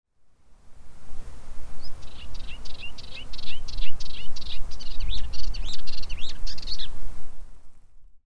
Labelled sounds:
Melodious Warbler (Hippolais polyglotta)
- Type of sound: song
- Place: Pompignan, Gard, Occitanie, France
- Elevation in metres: 220
- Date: 2017-05-25 17:30